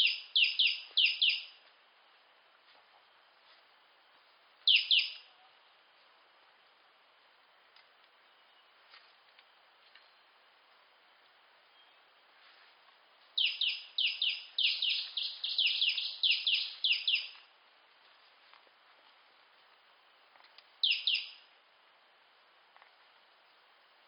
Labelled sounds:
Beautiful Jay (Cyanolyca pulchra)